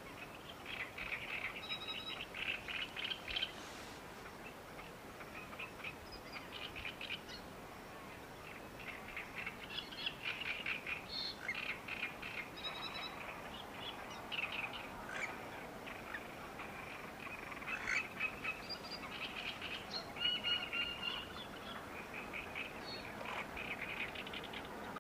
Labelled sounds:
Western Swamphen (Porphyrio porphyrio)
- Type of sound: call